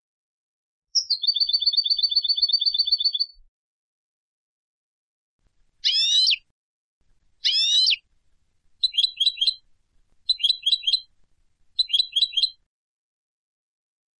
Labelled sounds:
European Goldfinch (Carduelis carduelis)
- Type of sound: song